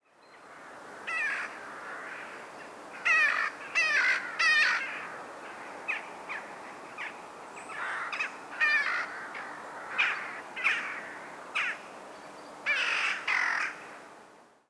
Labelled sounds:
Western Jackdaw (Coloeus monedula)
- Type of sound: flight call
- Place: Tartu, Tartu City, Tartu maakond, Estonia
- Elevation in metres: 70
- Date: 2023-08-21 05:00